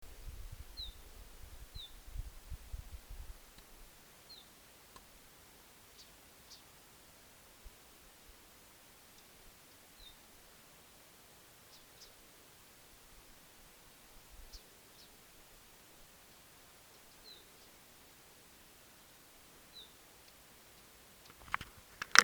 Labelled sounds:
Palestine Sunbird (Cinnyris osea)
- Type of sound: call
- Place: Abha, Aseer Province, Saudi Arabia
- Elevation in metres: 2600
- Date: 2020-01-04 09:30